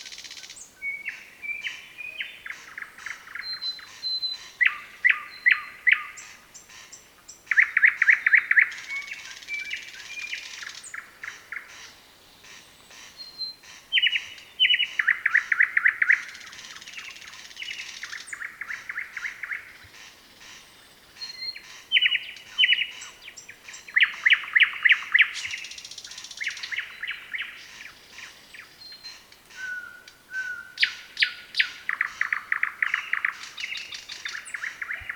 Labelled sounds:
Thrush Nightingale (Luscinia luscinia)
- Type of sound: song